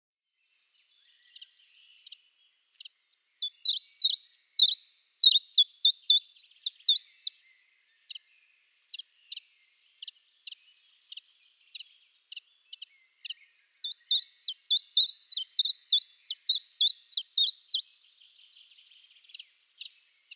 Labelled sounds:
Common Chiffchaff (Phylloscopus collybita)
- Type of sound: song
- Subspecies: collybita
- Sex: male
- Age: adult
- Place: Gmina Białowieża (near Białowieża), Hajnówka County, Podlaskie Voivodeship, Poland
- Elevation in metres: 150
- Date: 2020-05-17 17:00
- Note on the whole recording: With beak clapping while catching the insect in the flight